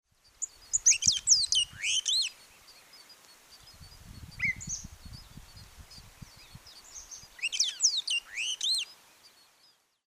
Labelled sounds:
Yellow-rumped Marshbird (Pseudoleistes guirahuro)
- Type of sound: song
- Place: Bom Jardim da Serra, Bom Jardim da Serra, Santa Catarina, Brazil
- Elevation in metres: 1400
- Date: 2014-11-20 08:00